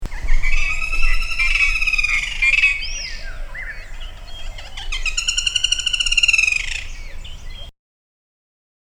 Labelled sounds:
Black-rumped Flameback (Dinopium benghalense)
- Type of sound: call
- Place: Molem National Park, Goa, India
- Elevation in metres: 100
- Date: 2015-03-15 09:30